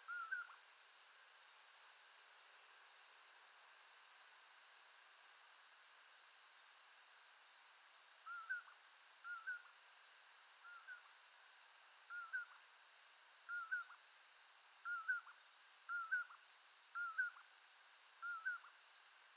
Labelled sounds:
Common Poorwill (Phalaenoptilus nuttallii)
- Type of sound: song